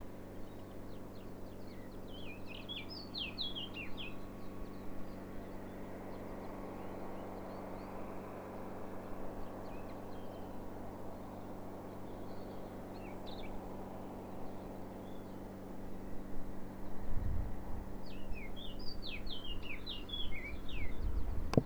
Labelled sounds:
Eurasian Blackcap (Sylvia atricapilla)
- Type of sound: song
- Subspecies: gularis
- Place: Aeroporto do Pico, Madalena, Açores, Portugal
- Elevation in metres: 40
- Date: 2023-04-18 11:03